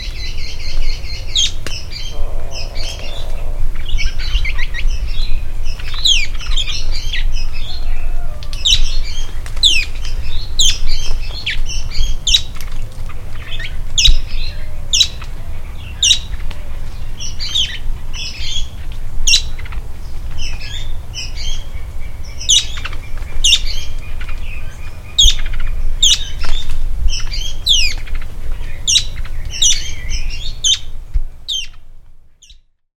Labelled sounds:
Sooty-fronted Spinetail (Synallaxis frontalis)